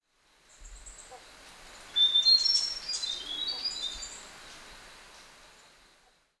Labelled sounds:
Yellow-bellied Warbler (Abroscopus superciliaris)
- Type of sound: call, song
- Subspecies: sakaiorum
- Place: Khlong Suan, Khlong Saeng Wildlife Sanctuary, Suratthani Province, Thailand
- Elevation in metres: 110
- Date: 2016-02-29 06:50
- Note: Pin-tailed Parrotfinch are same individuals as XC305606